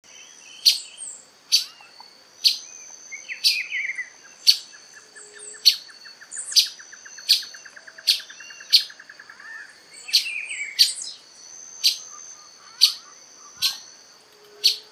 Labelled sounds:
Silver-beaked Tanager (Ramphocelus carbo)
- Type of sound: song
- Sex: male
- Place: Santa Rita do Novo Destino, Goiás, Povoado de placa, Brazil
- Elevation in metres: 600
- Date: 2018-04-28 7:18